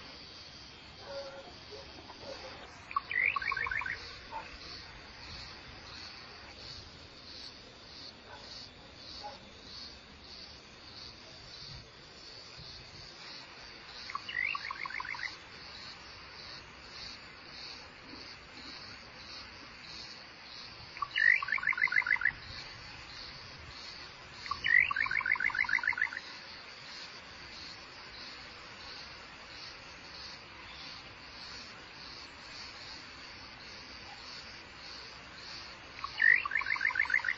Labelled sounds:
Little Nightjar (Setopagis parvula)
- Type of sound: song